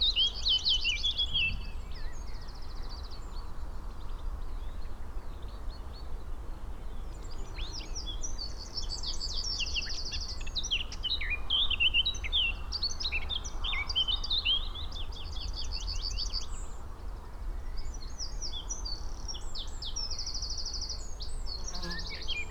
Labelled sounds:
Eurasian Blackcap (Sylvia atricapilla)
- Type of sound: song